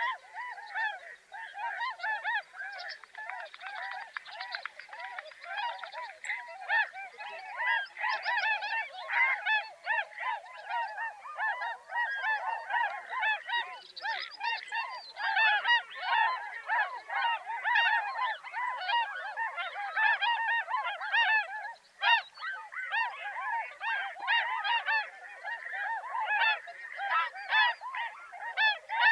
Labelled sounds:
Tundra Swan (Cygnus columbianus)
- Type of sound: call